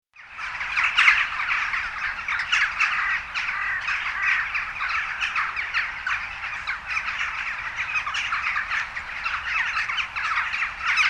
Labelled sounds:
Western Jackdaw (Coloeus monedula)
- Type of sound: call
- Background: (Achtergrond: Zwarte Kraai)
- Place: Walcheren, Zeeland, Netherlands
- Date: 2006-12-29 16:15
- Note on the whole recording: Large group near roost